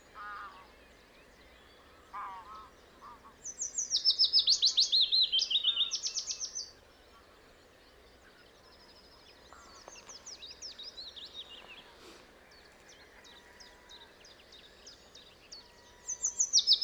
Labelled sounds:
Willow Warbler (Phylloscopus trochilus)
- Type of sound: song